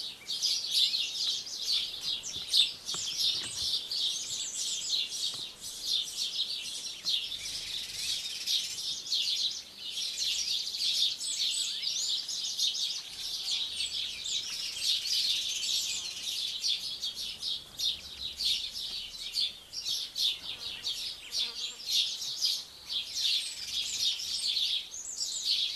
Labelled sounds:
House Sparrow (Passer domesticus)